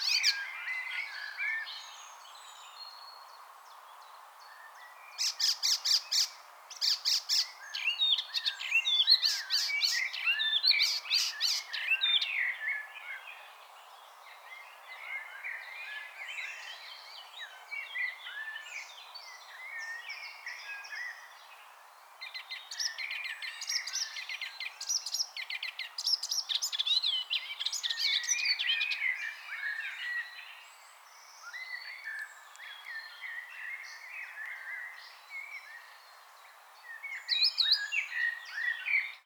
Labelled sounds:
Icterine Warbler (Hippolais icterina)
- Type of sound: song